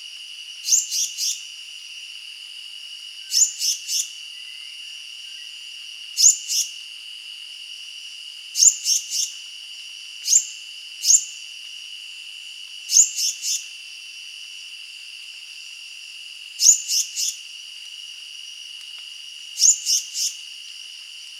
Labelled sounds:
Black-naped Monarch (Hypothymis azurea)